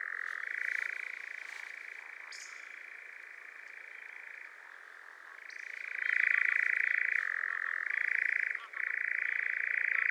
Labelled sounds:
European Nightjar (Caprimulgus europaeus)
- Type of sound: song